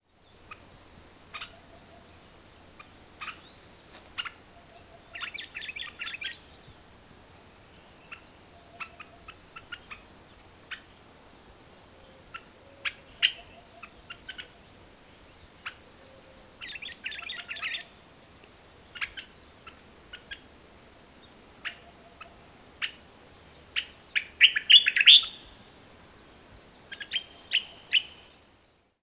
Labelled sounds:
Common Bulbul (Pycnonotus barbatus)
- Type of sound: alarm call, call
- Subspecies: barbatus
- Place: Mazzouna, Sidi Bou Zid, Tunisia
- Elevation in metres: 120
- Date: 2016-02-12 08:10